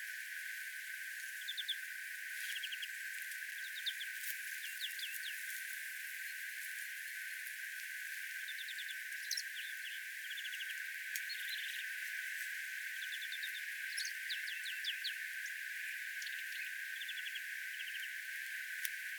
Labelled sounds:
European Greenfinch (Chloris chloris)
- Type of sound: song